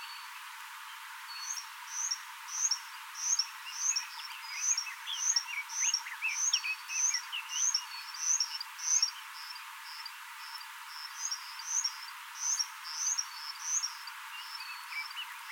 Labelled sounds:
Russet Bush Warbler (Locustella mandelli)
- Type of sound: song